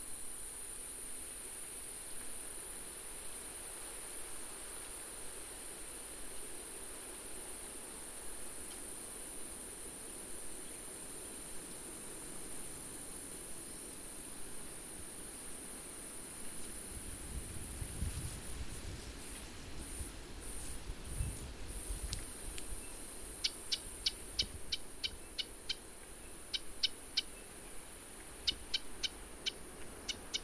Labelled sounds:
Mountain Yellow Warbler (Iduna similis)